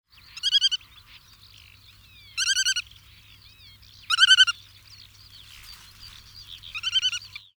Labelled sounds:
Black-tailed Godwit (Limosa limosa)
- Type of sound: alarm call, flight call
- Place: Masovian Voivodeship, Poland
- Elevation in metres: 110
- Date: 2020-04-24 10:00